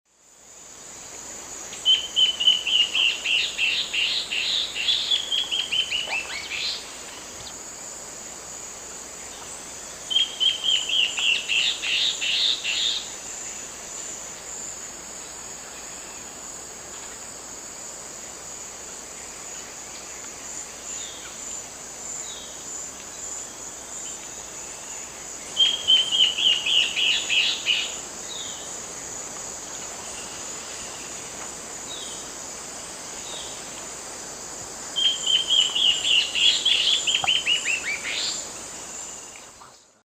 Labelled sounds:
Peruvian Warbling Antbird (Hypocnemis peruviana)
- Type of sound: duet
- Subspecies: saturata
- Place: Orellana: 'Tiputini Biodiversity Station', Ecuador
- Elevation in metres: 235